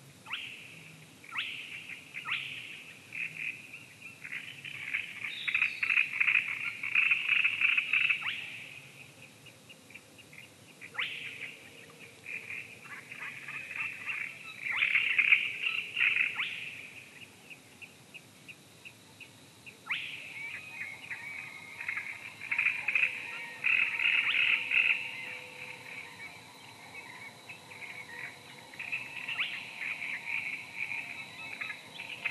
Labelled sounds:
Great Reed Warbler (Acrocephalus arundinaceus)
- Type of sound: song